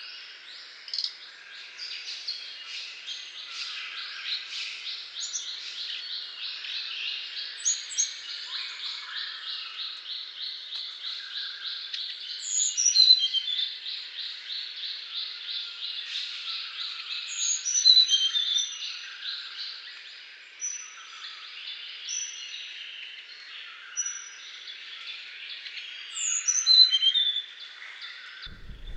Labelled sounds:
Hainan Blue Flycatcher (Cyornis hainanus)